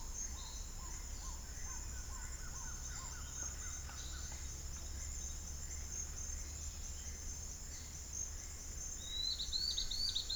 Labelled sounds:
Spotted Antbird (Hylophylax naevioides)
- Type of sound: song